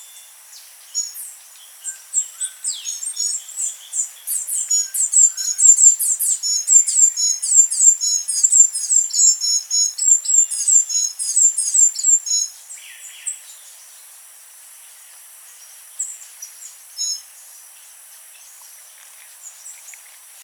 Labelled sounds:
Straw-backed Tanager (Stilpnia argyrofenges)